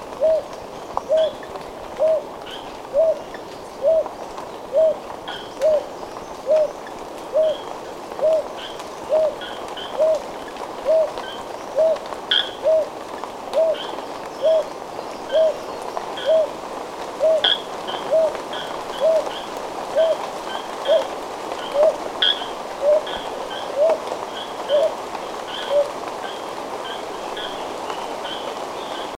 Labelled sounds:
Bronze Ground Dove (Pampusana beccarii)
- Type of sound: song